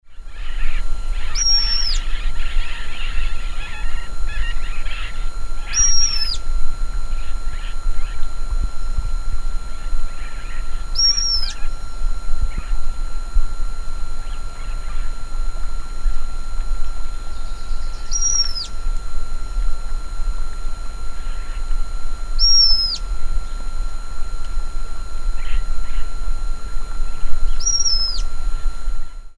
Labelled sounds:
Mouse-colored Thistletail (Asthenes griseomurina)
- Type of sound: call
- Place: Cerro Chinguela, Piura-Cajamarca border, Peru
- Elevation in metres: 3000
- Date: 2010-12-28 8:05